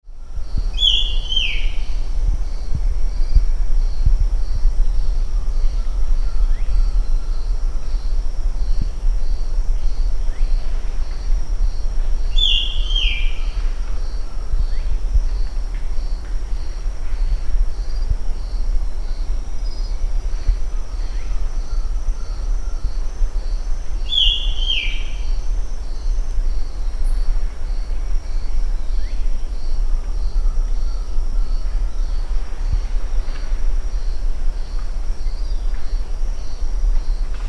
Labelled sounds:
Ringed Antpipit (Corythopis torquatus)
- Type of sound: song
- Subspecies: torquatus
- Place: Amazonia Lodge, Alto Madre de Dios, Peru
- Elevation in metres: 700
- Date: 2009-06-05 7:50